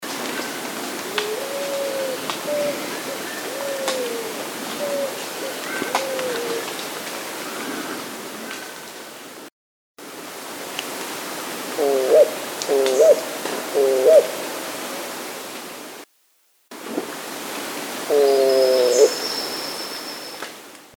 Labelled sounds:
Picazuro Pigeon (Patagioenas picazuro)
- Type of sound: song
- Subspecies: picazuro
- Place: Intervales State Park. Residential area, Brazil
- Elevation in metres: 830
- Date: 2001-05-13 16:20
- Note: Caminho dos Lagos. Edge of secondary growth